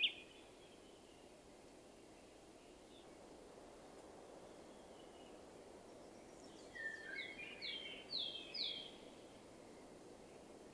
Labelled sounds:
Willow Warbler (Phylloscopus trochilus)
- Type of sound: song